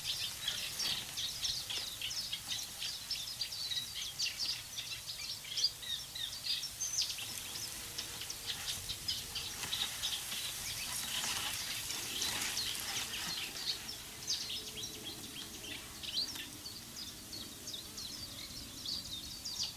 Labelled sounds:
African Reed Warbler (Acrocephalus baeticatus)
- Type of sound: song